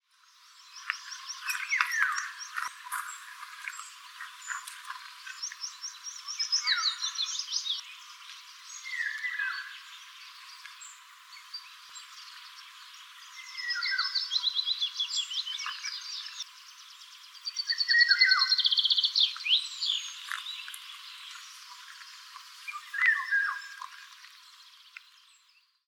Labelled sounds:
Eurasian Golden Oriole (Oriolus oriolus)
- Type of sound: song
- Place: Mörbylånga Municipality, Kalmar County, Sweden
- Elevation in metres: 10
- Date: 2023-05-28 08:00
- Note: high-pass filter 1000 Hz 12 db noise reductuon